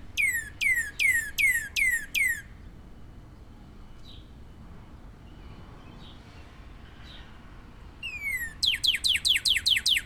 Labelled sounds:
Northern Cardinal (Cardinalis cardinalis)
- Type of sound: song